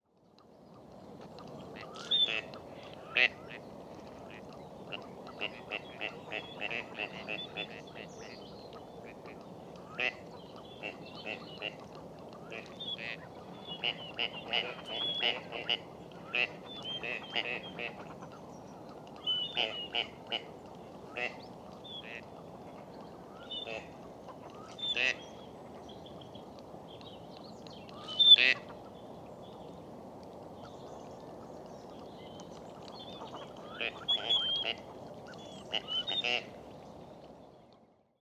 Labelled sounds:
Gadwall (Mareca strepera)
- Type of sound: call
- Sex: male
- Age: adult, juvenile
- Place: As Pozas, O Freixo, Sanxenxo, Galicia, Spain
- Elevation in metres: 0
- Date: 2023-11-23 14:00